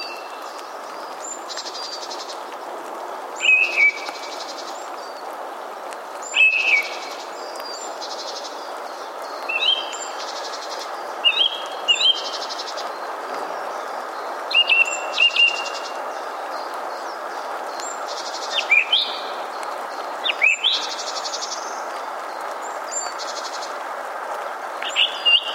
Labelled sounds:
Song Thrush (Turdus philomelos)
- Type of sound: song